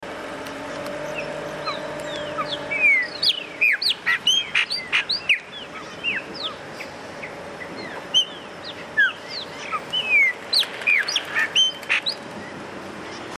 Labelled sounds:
Chopi Blackbird (Gnorimopsar chopi)
- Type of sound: song
- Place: Viçosa, Minas Gerais, Brazil
- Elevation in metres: 800
- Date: 2013-04-05 08:00